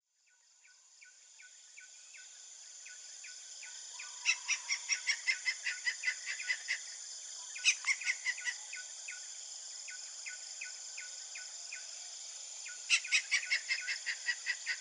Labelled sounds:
Stork-billed Kingfisher (Pelargopsis capensis)
- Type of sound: call, flight call
- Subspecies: malaccensis
- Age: adult
- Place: Tanjung Karang, Selangor, Malaysia
- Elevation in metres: 0
- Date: 2023-04-22 07:30
- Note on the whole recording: sec22~29 is flying call. other is roosting on the wire